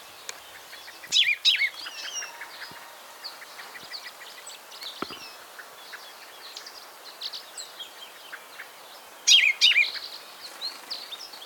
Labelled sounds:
Common Chaffinch (Fringilla coelebs)
- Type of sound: call